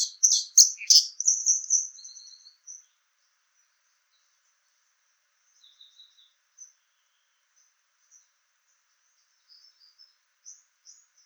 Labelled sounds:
White-throated Dipper (Cinclus cinclus)
- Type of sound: song